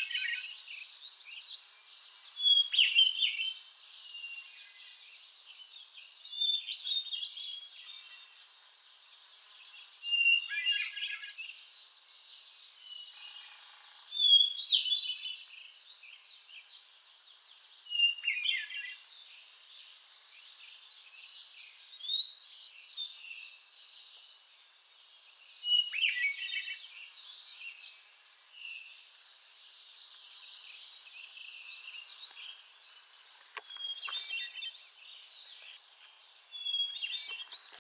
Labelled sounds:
Hermit Thrush (Catharus guttatus)
- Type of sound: dawn song